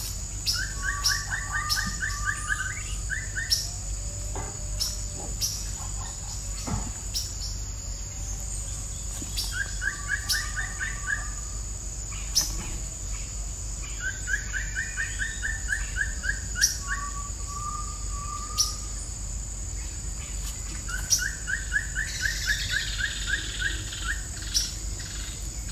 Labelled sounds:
Wing-barred Piprites (Piprites chloris)
- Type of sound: song